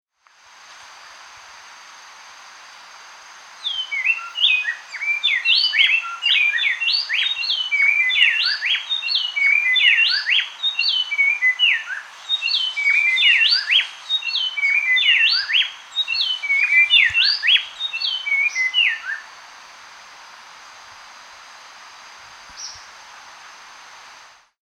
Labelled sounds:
Sooty-headed Wren (Pheugopedius spadix)
- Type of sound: song
- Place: PN Tatamá, Montezuma trail near Pueblo Rico, Risaralda, Colombia
- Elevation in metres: 1600
- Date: 2010-01-01 17:30